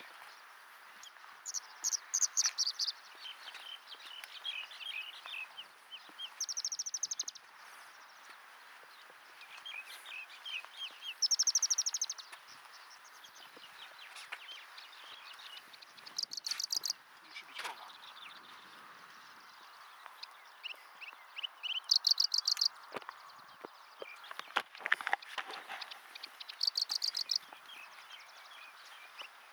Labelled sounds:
Singing Bush Lark (Mirafra cantillans)
- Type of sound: song
- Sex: male
- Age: adult
- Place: القمري, Abu ʽArish, Jazan Province, Saudi Arabia
- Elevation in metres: 70
- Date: 2024-03-03 11:30